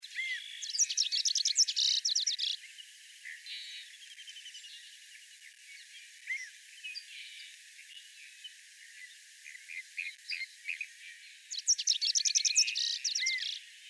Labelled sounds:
Rufous-crowned Sparrow (Aimophila ruficeps)
- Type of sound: song
- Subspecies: canescens
- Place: Lake Hodges, San Diego, California, United States
- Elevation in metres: 120
- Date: 1995-04-09 08:15
- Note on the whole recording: Individual No 1 recorded today; several cuts combined